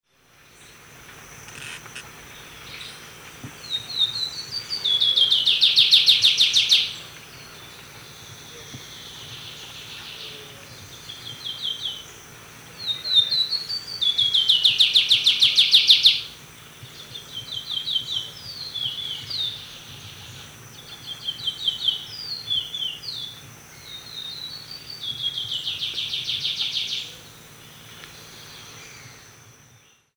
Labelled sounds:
Buff-rumped Warbler (Myiothlypis fulvicauda)
- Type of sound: song, song (duet?)
- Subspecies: semicervina
- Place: Esmeraldas: 2.7 km SSE Alto Tambo, Ecuador
- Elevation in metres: 870
- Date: 1997-04-18 06:45